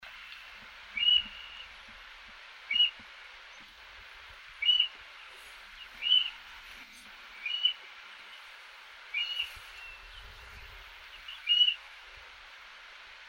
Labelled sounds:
Himalayan Monal (Lophophorus impejanus)
- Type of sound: call
- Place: Bhulkan, Chamoli, Uttarakhand, India
- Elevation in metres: 2900
- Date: 2018-04-10 07:00